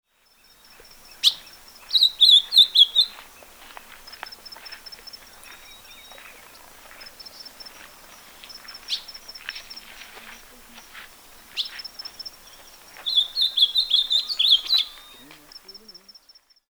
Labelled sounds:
Ultramarine Grosbeak (Cyanoloxia brissonii)
- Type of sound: canto
- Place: Carrasco - Chapada do Araripe, Brazil
- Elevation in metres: 920
- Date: 2019-03-16 07:05